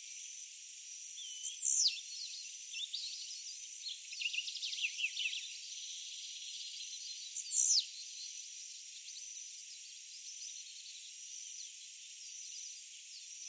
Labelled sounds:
Blue-black Grassquit (Volatinia jacarina)
- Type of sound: song